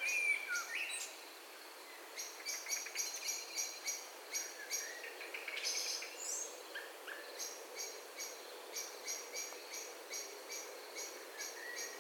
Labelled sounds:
Common Blackbird (Turdus merula)